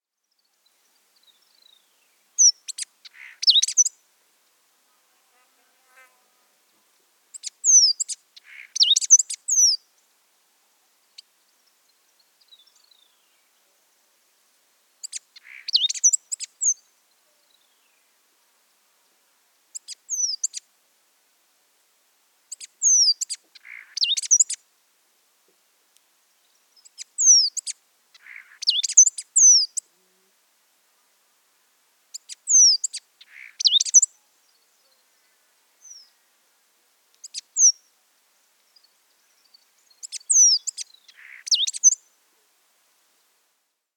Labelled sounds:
Chestnut-rumped Thornbill (Acanthiza uropygialis)
- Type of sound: song
- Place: Bowra Station, near Cunnamulla, Queensland, Australia
- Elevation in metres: 200
- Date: 2018-08-20 16:30